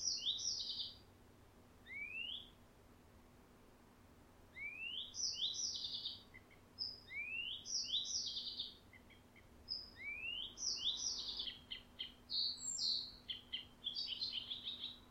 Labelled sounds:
Blyth's Reed Warbler (Acrocephalus dumetorum)
- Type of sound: song